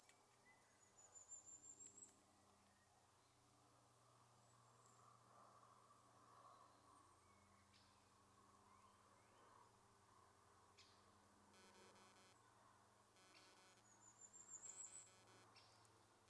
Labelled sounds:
Common Firecrest (Regulus ignicapilla)
- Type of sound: song
- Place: Acres Down, New Forest, Hampshire, England, United Kingdom
- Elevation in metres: 60
- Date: 2021-05-30 15:00